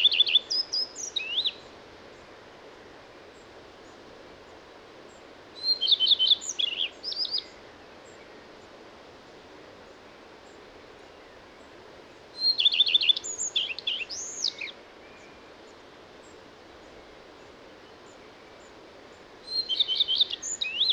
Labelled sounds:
Common Redstart (Phoenicurus phoenicurus)
- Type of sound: song